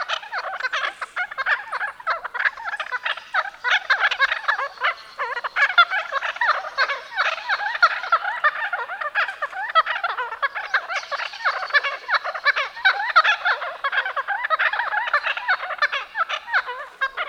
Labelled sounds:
Maroon-fronted Parrot (Rhynchopsitta terrisi)
- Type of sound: call